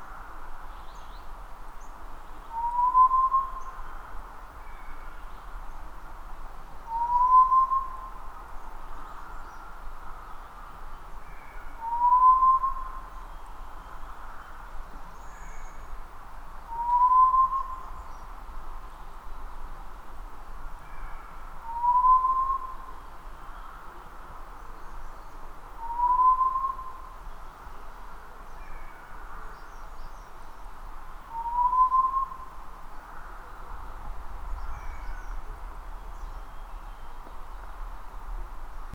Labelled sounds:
Hill Partridge (Arborophila torqueola)
- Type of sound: song